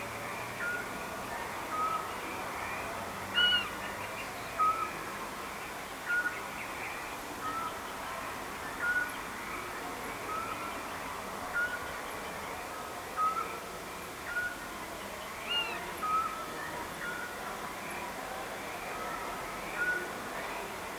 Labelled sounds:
Eurasian Scops Owl (Otus scops)
- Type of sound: song
- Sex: male
- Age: adult
- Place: Sauve, Gard, Occitanie, France
- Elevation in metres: 120
- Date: 2023-04-30 21:56